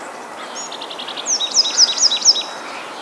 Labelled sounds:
Bewick's Wren (Thryomanes bewickii)
- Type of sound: song
- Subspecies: calophonus
- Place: Marymoor Park, King County, Washington, United States
- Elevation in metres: 10
- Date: 2015-02-13 10:45
- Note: High Pass filter ran and amplified. Part of a longer recording cut. Same individual as XC288981